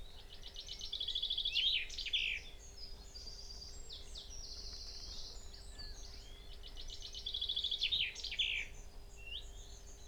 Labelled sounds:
Willow Warbler (Phylloscopus trochilus)